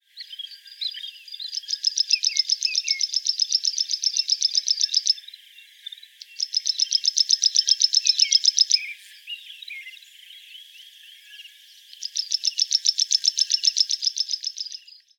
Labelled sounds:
Black-chested Prinia (Prinia flavicans)
- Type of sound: call
- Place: City of Matlosana (near Hartbeesfontein), Southern DC, North West, South Africa
- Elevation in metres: 1500
- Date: 2021-01-08 08:00